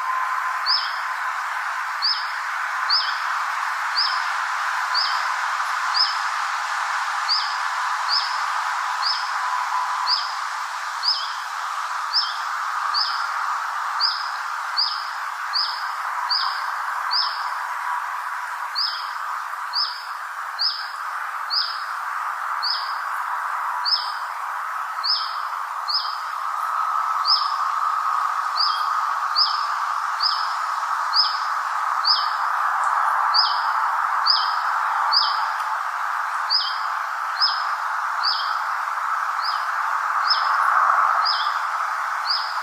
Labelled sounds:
Common Chiffchaff (Phylloscopus collybita)
- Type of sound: call